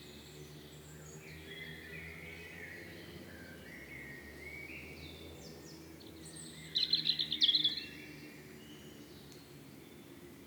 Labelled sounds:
European Robin (Erithacus rubecula)
- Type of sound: song